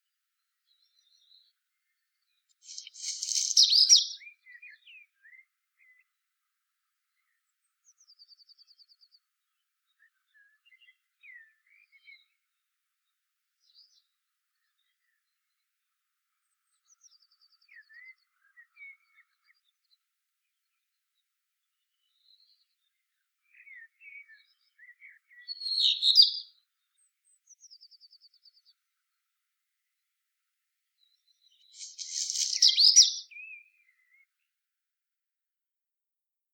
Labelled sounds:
Black Redstart (Phoenicurus ochruros)
- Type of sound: song